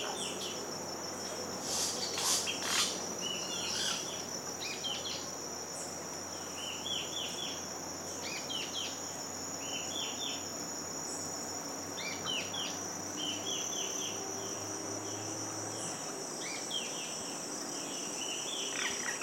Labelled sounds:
Yellow-rumped Cacique (Cacicus cela)